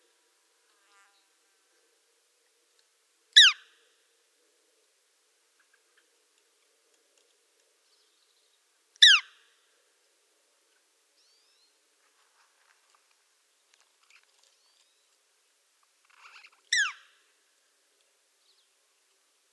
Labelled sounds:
Northern Flicker (Colaptes auratus)
- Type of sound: call